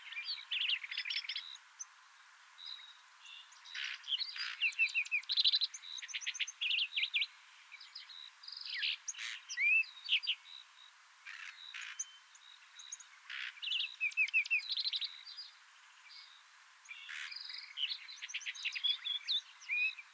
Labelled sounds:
Lark Sparrow (Chondestes grammacus)
- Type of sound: song